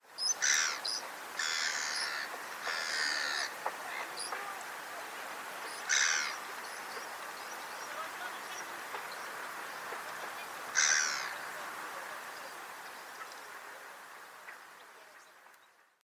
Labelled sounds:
Black-headed Gull (Chroicocephalus ridibundus)
- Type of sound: call
- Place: Estuário do Âncora, Caminha, Viana do Castelo, Portugal
- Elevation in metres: 0
- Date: 2022-12-04 10:37